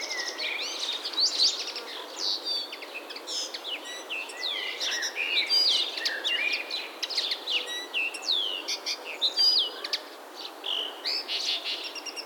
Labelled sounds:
Common Linnet (Linaria cannabina)